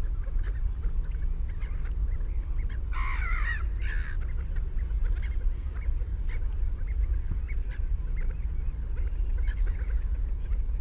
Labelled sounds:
Black-headed Gull (Chroicocephalus ridibundus)
- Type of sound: call